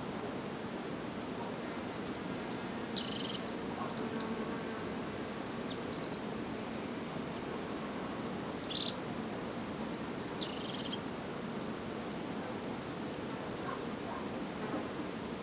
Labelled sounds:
European Crested Tit (Lophophanes cristatus)
- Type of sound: song